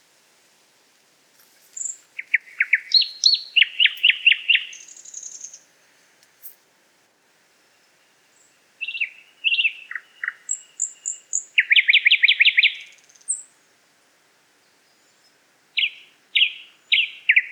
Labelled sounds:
Thrush Nightingale (Luscinia luscinia)
- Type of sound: song